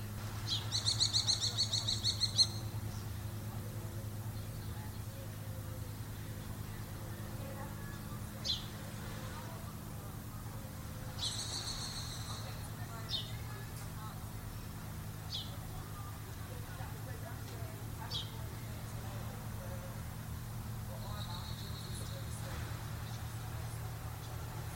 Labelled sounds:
Common Kestrel (Falco tinnunculus)
- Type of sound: call, flight call
- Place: Praia Dona Ana (near Lagos), Faro, Portugal
- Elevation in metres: 0
- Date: 2022-08-23 08:23